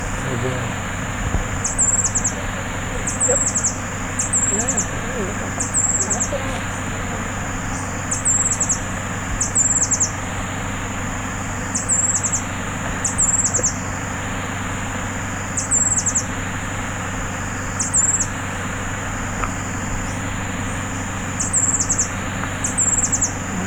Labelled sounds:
White-chinned Sapphire (Chlorestes cyanus)
- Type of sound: Song?
- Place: San Miguel de Betania, north of Las Claritas, Bolivar, Venezuela
- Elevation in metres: 170
- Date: 1994-07-12